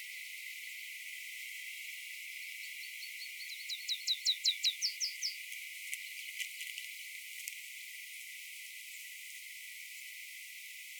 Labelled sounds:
White-capped Bunting (Emberiza stewarti)
- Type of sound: song